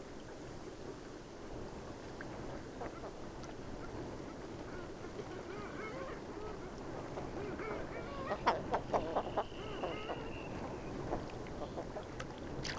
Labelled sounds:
King Eider (Somateria spectabilis)
- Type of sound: call